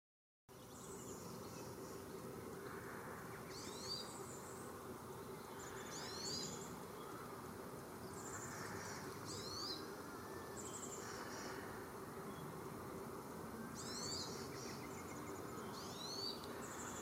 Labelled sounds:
Pine Siskin (Spinus pinus)
- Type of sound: call
- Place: Vancouver Island (near Victoria), Capital, British Columbia, Canada
- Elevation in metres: 30
- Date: 2021-05-10 07:00